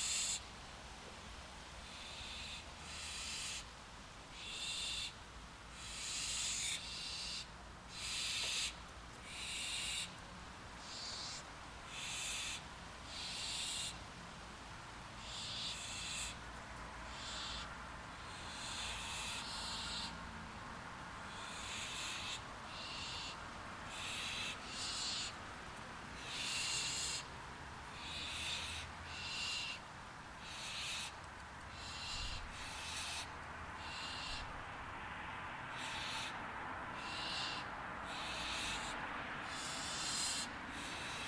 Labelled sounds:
Western Barn Owl (Tyto alba)